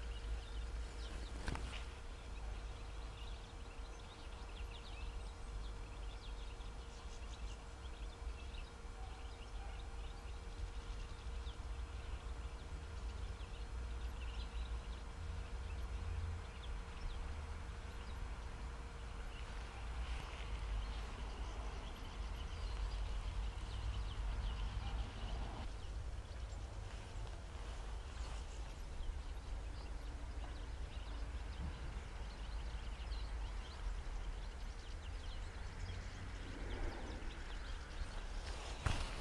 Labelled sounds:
European Goldfinch (Carduelis carduelis)
- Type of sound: song